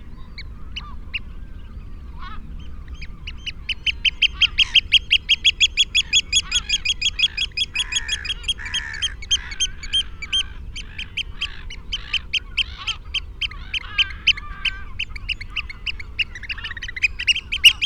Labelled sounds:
Eurasian Oystercatcher (Haematopus ostralegus)